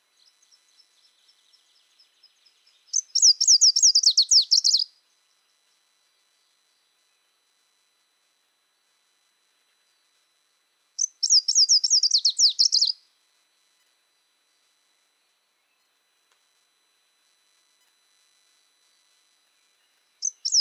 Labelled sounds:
Greenish Warbler (Phylloscopus trochiloides)
- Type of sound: song